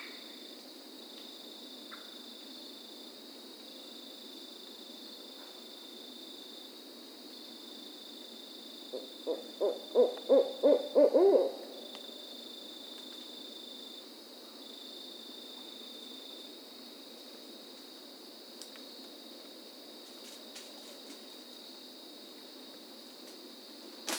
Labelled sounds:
Barred Owl (Strix varia)